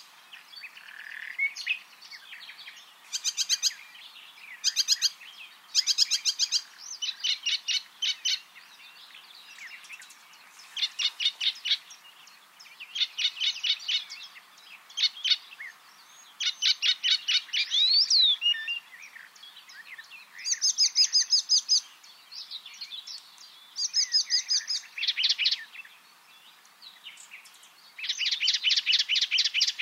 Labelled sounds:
Icterine Warbler (Hippolais icterina)
- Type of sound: Song